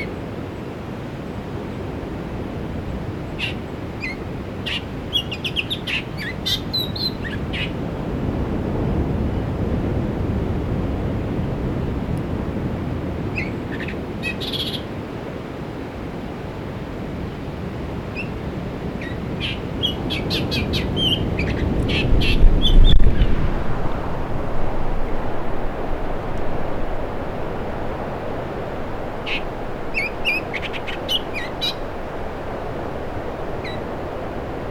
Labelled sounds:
Cook Reed Warbler (Acrocephalus kerearako)
- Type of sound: song